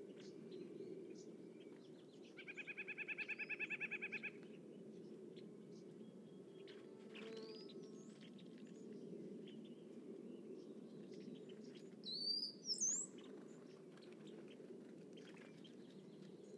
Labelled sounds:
White-breasted Nuthatch (Sitta carolinensis)